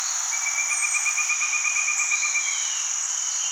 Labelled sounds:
Pileated Woodpecker (Dryocopus pileatus)
- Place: Hendrix Habitat - Fairview, Williamson County, Tennessee, United States
- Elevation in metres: 260
- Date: 2020-09-12 07:30